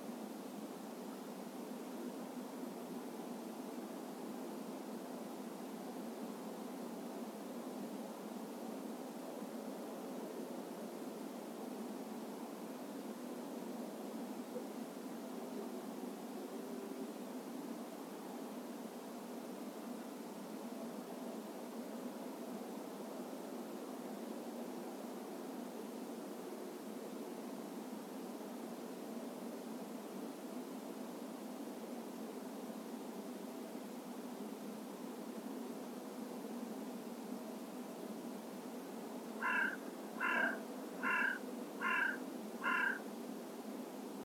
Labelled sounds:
Carrion Crow (Corvus corone)
- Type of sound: call